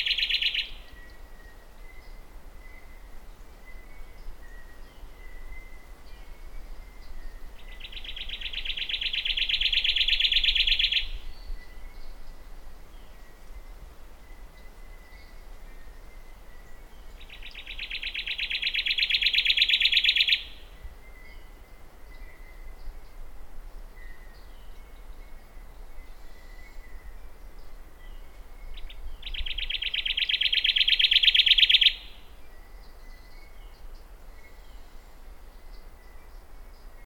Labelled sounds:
Evergreen Forest Warbler (Bradypterus lopezi)
- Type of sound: song